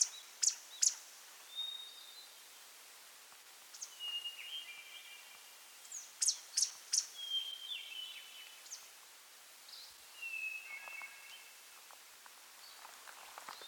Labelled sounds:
Hermit Thrush (Catharus guttatus)